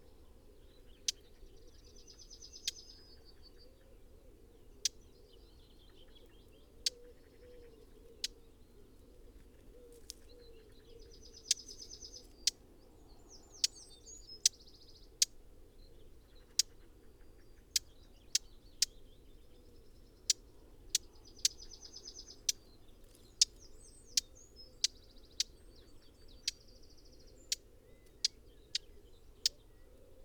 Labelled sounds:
Lesser Whitethroat (Curruca curruca)
- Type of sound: call